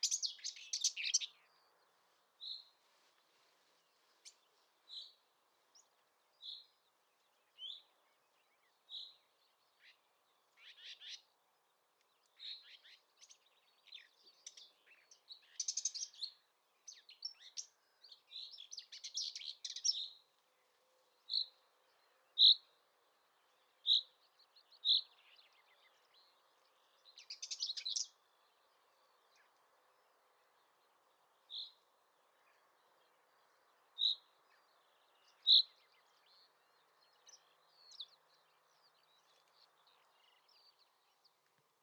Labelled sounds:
Common Chaffinch (Fringilla coelebs)